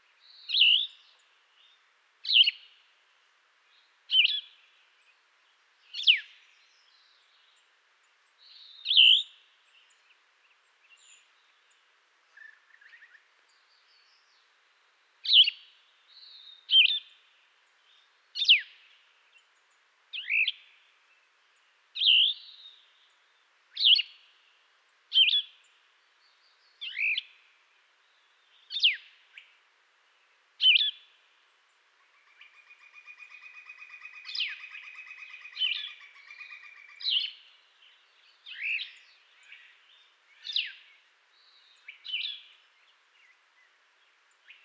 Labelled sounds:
Plumbeous Vireo (Vireo plumbeus)
- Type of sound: song